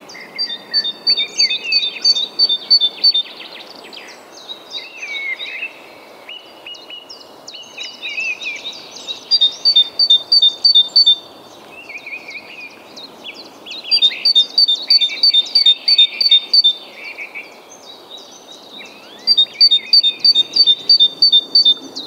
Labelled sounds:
Great Tit (Parus major)
- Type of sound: song
- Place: Siebentischwald, Augsburg, Bavarian Swabia, Bavaria, Germany
- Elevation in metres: 500
- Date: 2014-03-28 09:00